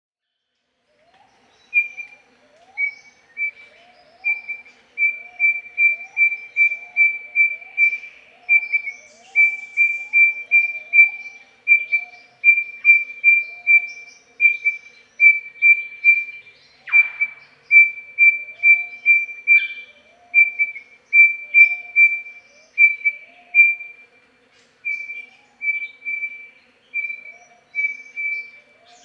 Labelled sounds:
Grey-headed Robin (Heteromyias cinereifrons)
- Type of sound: song
- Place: Wooroonooran, Tablelands Regional, Queensland, Australia
- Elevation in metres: 750
- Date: 2018-08-25 08:00